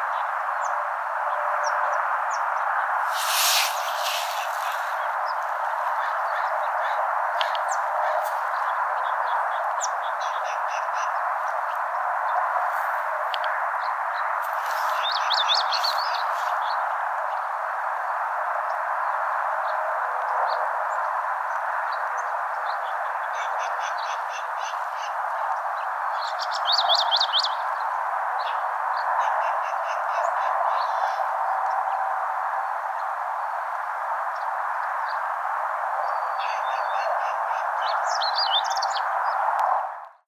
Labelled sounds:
Sooty Fox Sparrow (Passerella unalaschcensis)
- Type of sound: subsong